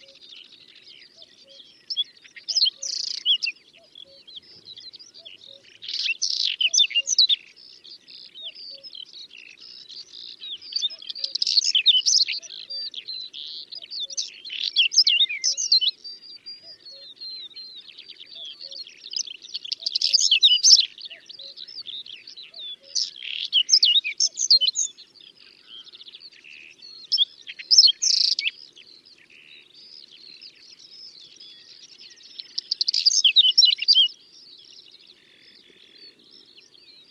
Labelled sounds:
Whinchat (Saxicola rubetra)
- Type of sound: song